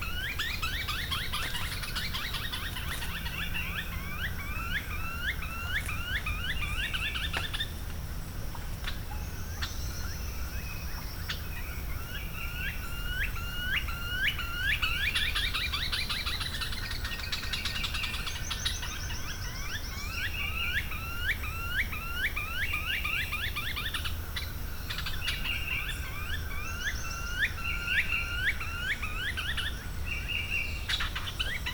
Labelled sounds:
Northern Barred Woodcreeper (Dendrocolaptes sanctithomae)
- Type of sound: song